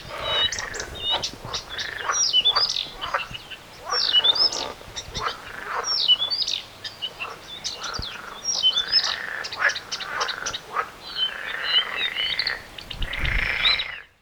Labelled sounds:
Blyth's Reed Warbler (Acrocephalus dumetorum)
- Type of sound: song
- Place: Gedser, Frisenfelt pond, Denmark
- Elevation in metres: 5
- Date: 2014-05-26 12:47